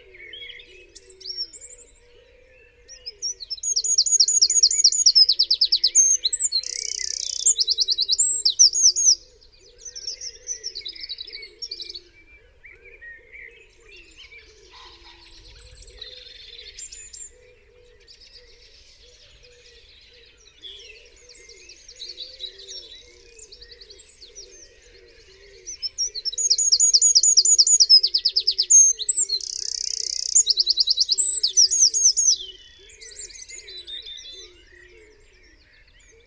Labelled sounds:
Eurasian Wren (Troglodytes troglodytes)
- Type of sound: song